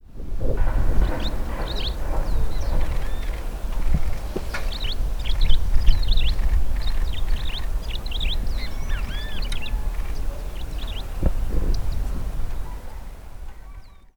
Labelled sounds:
Tawny-headed Swallow (Alopochelidon fucata)
- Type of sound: song
- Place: Fazenda Água Limpa, Brasilia, Distrito Federal, Brazil
- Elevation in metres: 1100
- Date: 2020-09-07 11:00